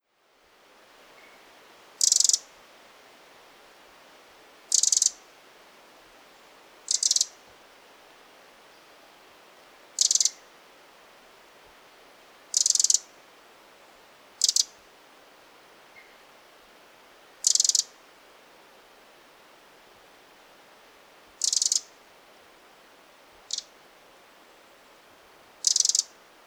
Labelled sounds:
Eurasian Wren (Troglodytes troglodytes)
- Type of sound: alarm call, call
- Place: Savastvere, Peipsiääre Parish, Tartu maakond, Estonia
- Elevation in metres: 80
- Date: 2020-10-07 07:00
- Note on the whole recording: HPF, NR